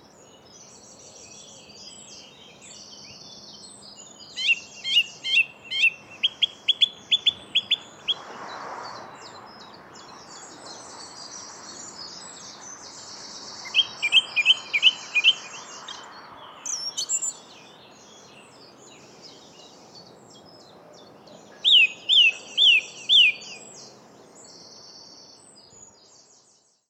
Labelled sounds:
Song Thrush (Turdus philomelos)
- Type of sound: song